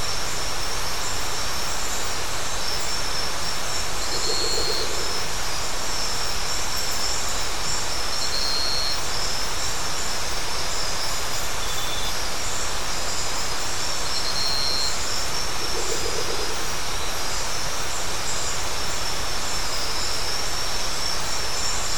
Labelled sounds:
Band-bellied Owl (Pulsatrix melanota)
- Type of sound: song